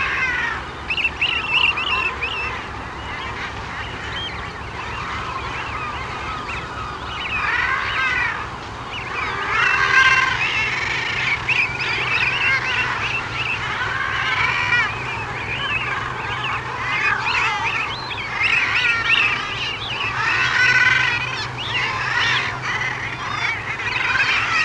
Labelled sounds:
Common Murre (Uria aalge)